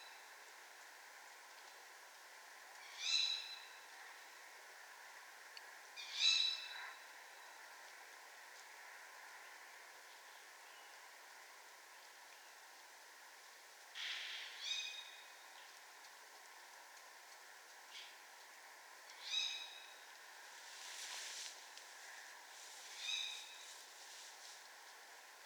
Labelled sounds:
Tawny Owl (Strix aluco)
- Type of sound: call